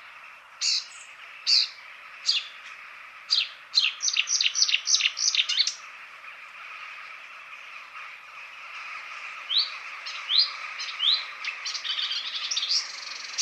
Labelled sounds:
Marsh Warbler (Acrocephalus palustris)
- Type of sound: song